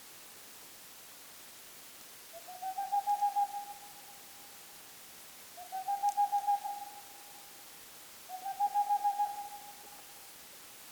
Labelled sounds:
Boreal Owl (Aegolius funereus)